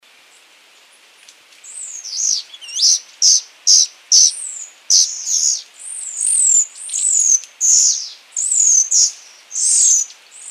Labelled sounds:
Mountain Wren (Troglodytes solstitialis)
- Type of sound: call, song
- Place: Locotal, La Siberia, Santa Cruz, Bolivia
- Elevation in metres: 2500
- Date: 2021-02-21 15:20
- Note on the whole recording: DCB 825-14